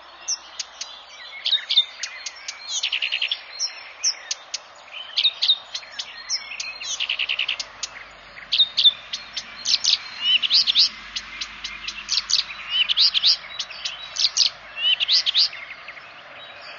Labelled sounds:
Blyth's Reed Warbler (Acrocephalus dumetorum)